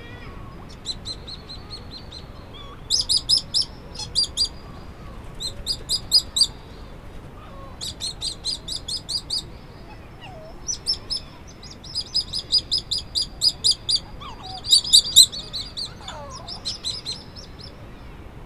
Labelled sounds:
Black-winged Petrel (Pterodroma nigripennis)
- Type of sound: flight call